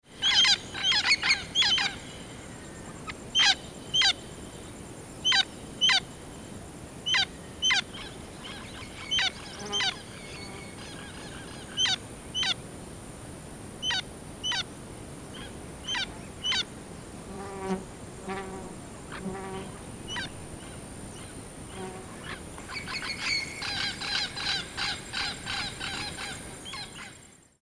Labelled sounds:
Orange-winged Amazon (Amazona amazonica)
- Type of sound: flight call
- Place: Roura, crique Nancibo, French Guiana
- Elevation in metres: 40
- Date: 2011-10-20